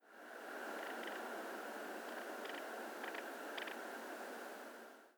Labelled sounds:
Common Moorhen (Gallinula chloropus)
- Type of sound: flight call, nocturnal flight call
- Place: Tychy Hetmańska (near Tychy), Tychy, śląskie, Poland
- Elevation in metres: 260
- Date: 2020-06-06 00:02